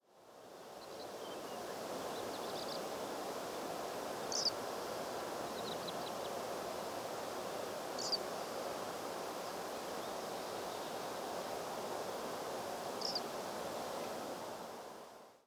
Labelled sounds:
Corn Bunting (Emberiza calandra)
- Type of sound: nocturnal flight call
- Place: Tarnos, Landes, Nouvelle-Aquitaine, France
- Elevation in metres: 40
- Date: 2023-04-27 04:55